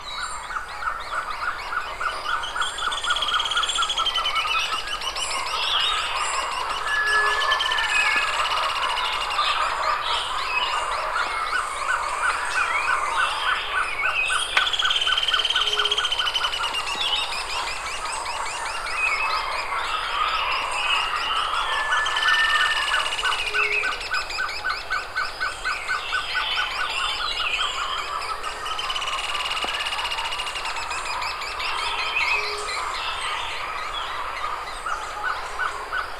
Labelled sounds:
Streak-headed Woodcreeper (Lepidocolaptes souleyetii)
- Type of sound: song
- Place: Yacambu NP, Lara, Venezuela
- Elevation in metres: 1300
- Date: 1997-03-09 10:30
- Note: ID certainty 100%. (Archiv. tape 56 side A track 12 seq. A)